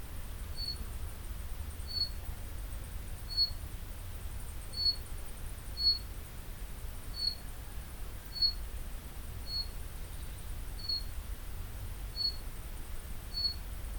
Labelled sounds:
Thrush Nightingale (Luscinia luscinia)
- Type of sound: call